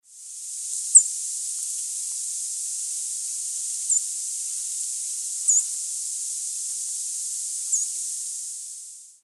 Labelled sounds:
Plain-colored Seedeater (Catamenia inornata)
- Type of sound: song
- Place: PN Quebrada del Condorito, Cordoba, Argentina
- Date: 2007-05-31